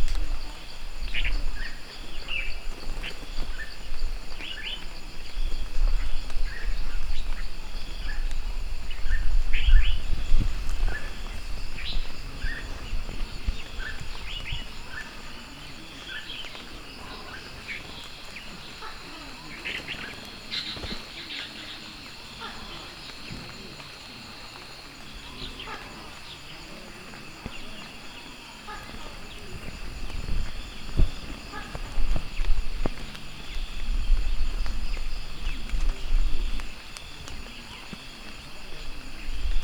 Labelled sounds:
Red-whiskered Bulbul (Pycnonotus jocosus)